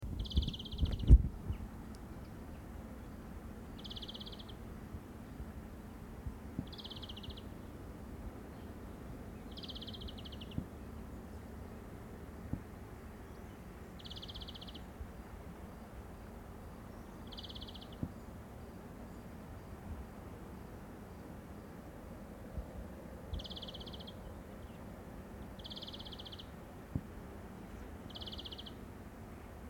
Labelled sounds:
European Greenfinch (Chloris chloris)
- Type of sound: song
- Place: Tierra de Alba, Salamanca (near Alba de Tormes), Salamanca, Castilla y León, Spain
- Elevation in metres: 800
- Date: 2022-07-24 09:00